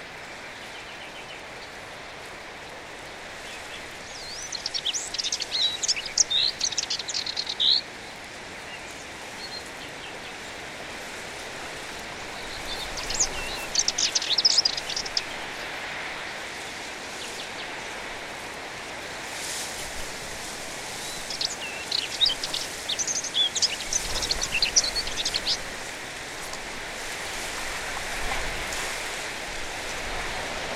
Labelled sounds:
Eastern Subalpine Warbler (Curruca cantillans)
- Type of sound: song